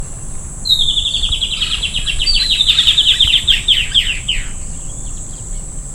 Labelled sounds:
White-bellied Antbird (Myrmeciza longipes)
- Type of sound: song
- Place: Old Gamboa Road, Panama Province, Panama
- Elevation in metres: 100
- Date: 2007-11-19